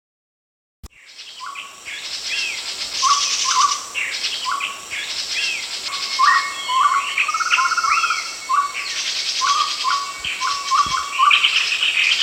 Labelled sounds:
Chestnut-rumped Babbler (Stachyris maculata)
- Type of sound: song
- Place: Danum Valley, Sabah, Borneo, Malaysia
- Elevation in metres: 280